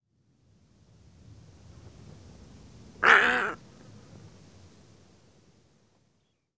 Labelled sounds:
Little Egret (Egretta garzetta)
- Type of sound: call
- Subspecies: garzetta
- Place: Jiuduansha Wetland National Nature Reserve, Shanghai, China
- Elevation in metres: 0
- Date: 2023-09-08 08:44